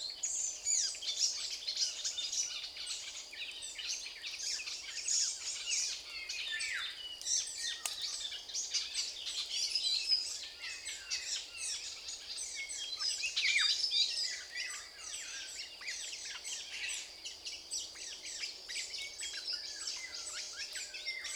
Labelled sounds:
Eurasian Golden Oriole (Oriolus oriolus)